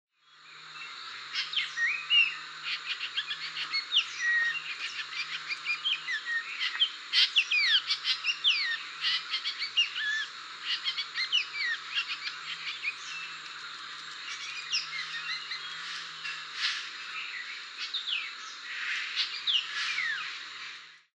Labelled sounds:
White-bellied Drongo (Dicrurus caerulescens)
- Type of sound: call
- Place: Kitulgala village area, Sri Lanka
- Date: 2016-03-21 9:00